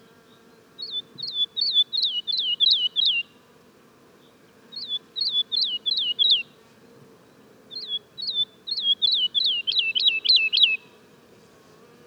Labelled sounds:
Woodlark (Lullula arborea)
- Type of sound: song
- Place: Pla de castel, France
- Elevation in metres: 240
- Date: 2024-03-21 10:30
- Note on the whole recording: Recorded with Tascam DR05X and Hisound stereo